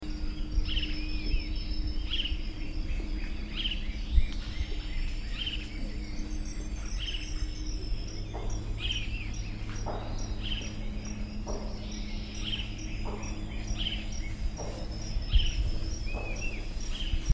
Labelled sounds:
Boat-billed Flycatcher (Megarynchus pitangua)
- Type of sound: call, call/song?
- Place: Morro de Calzada, San Martin, Peru
- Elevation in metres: 1000
- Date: 2006-09-28 07:30